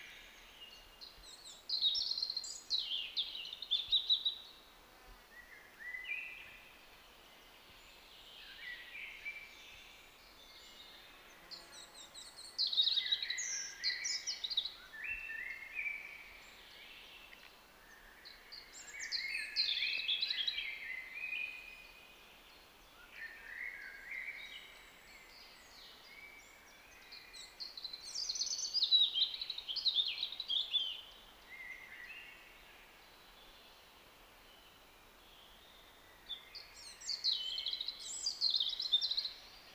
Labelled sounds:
European Robin (Erithacus rubecula)
- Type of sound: song